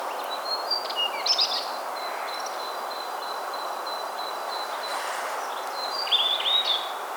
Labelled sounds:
Daurian Redstart (Phoenicurus auroreus)
- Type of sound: call
- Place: Rechka Mishiha village at Baikal Ringing Station, Tankhoy, Irkutsk, Russian Federation
- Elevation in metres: 461
- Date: 2018-05-27 13:19